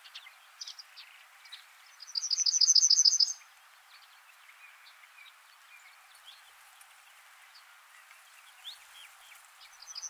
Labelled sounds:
Yellowhammer (Emberiza citrinella)
- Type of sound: song